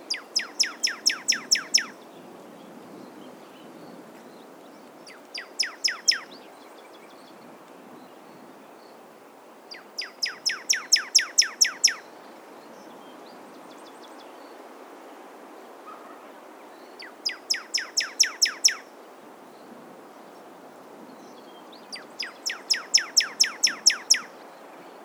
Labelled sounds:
Pyrrhuloxia (Cardinalis sinuatus)
- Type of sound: song